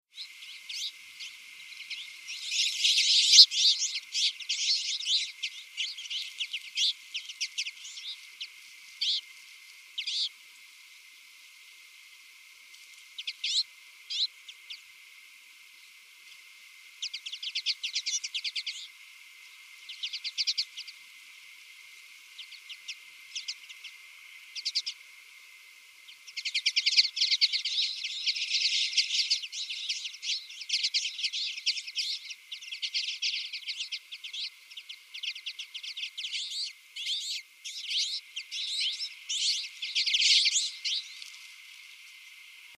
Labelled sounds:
Twite (Linaria flavirostris)
- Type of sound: call
- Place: Kråks skjutfält, Karlsborg, Västergötland, Sweden
- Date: 2008-10-18
- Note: Calls from an flock